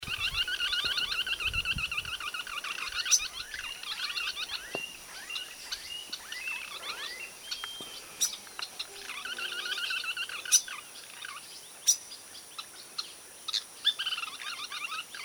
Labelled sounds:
Dark-breasted Spinetail (Synallaxis albigularis)
- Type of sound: call, song
- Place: Finca San Jorge, Morelia/Caquetá, Colombia
- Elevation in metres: 240
- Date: 2021-01-31 11:00